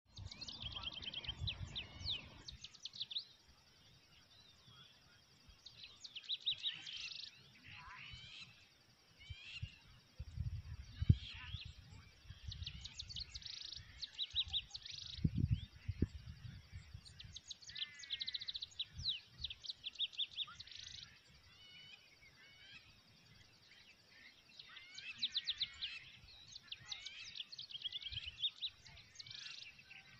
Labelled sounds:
White-bellied Canary (Crithagra dorsostriata)
- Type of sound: song
- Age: adult
- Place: Mandegee farm, oloitoktok, Kenya
- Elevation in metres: 1500
- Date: 2020-11-17 17:23
- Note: bird on top of a treein open cultivations